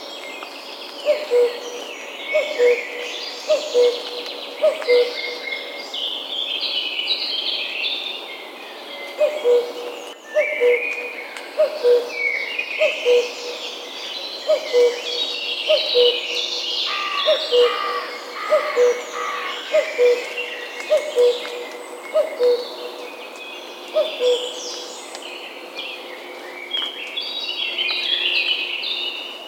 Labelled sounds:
Common Cuckoo (Cuculus canorus)
- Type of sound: song